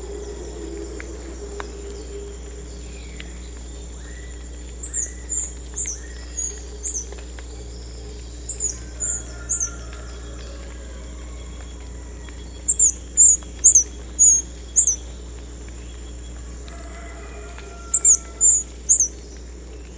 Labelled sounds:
Rufous-tailed Hummingbird (Amazilia tzacatl)
- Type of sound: song